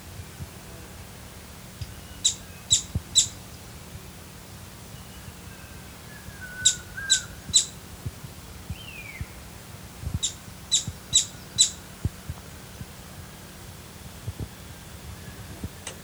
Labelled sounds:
Streak-capped Treehunter (Thripadectes virgaticeps)
- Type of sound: song